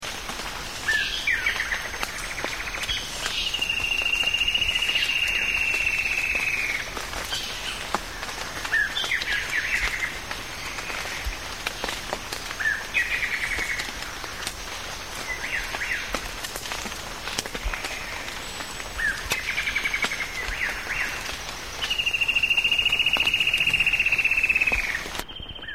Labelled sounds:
White-browed Antbird (Myrmoborus leucophrys)
- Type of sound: song
- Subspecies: leucophrys
- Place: Andrew's Camp, Noel Kempff Mercado NP, Santa Cruz, Bolivia
- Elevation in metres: 200
- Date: 1994-03-07 6:10
- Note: In the forest. Dripping water